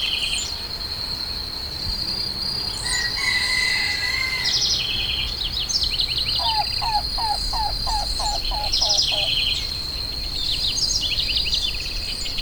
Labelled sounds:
Dark-billed Cuckoo (Coccyzus melacoryphus)
- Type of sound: call